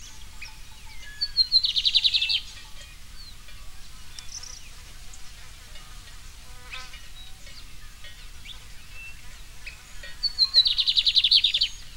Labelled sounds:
Lined Seedeater (Sporophila lineola)
- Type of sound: song
- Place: Salgueiro area, Pernambuco, Brazil
- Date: 2004-01-28 14:00
- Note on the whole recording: ID certainty 100%. (Archiv. tape 303 side B track 16 seq. A)